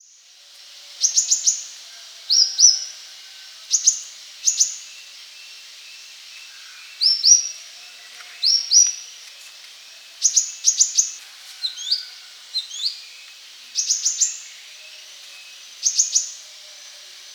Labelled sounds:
Purple-throated Sunbird (Leptocoma sperata)
- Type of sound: call, song
- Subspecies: trochilus
- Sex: male
- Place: Irawan Eco Park, Puerto Princesa, Palawan, MIMAROPA, Philippines
- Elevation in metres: 90
- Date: 2024-03-19 08:03